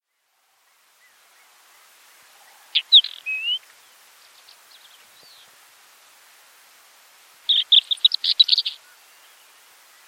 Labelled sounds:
Capped Wheatear (Oenanthe pileata)
- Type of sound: song
- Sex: male
- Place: Karoo Gariep Nature Reserve, Hanover, Northern Cape, South Africa
- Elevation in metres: 1300
- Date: 2020-10-16 05:52
- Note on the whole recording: Calling from a low bush in between aerial display flights. This individual kept returning to the same bush